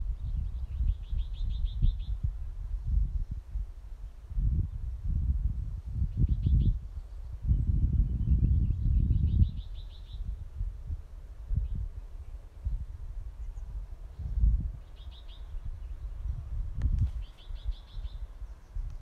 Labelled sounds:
Bewick's Wren (Thryomanes bewickii)
- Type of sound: call
- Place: San Francisco Peninsula (near San Francisco), San Francisco County, California, United States
- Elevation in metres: 10
- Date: 2020-05-02 16:00